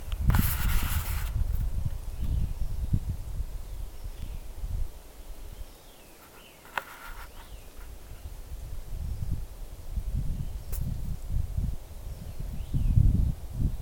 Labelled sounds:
Island Thrush (Turdus poliocephalus)
- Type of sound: call
- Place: Gunung Welirang Java, Indonesia
- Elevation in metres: 2700
- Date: 2018-10-17 07:30